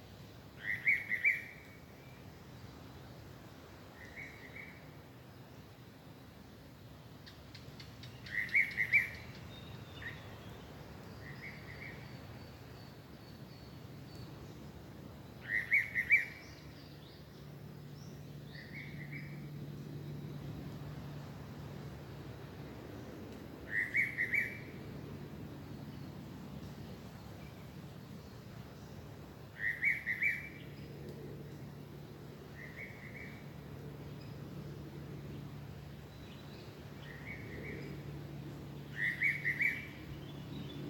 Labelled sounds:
Rainbow Pitta (Pitta iris)
- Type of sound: song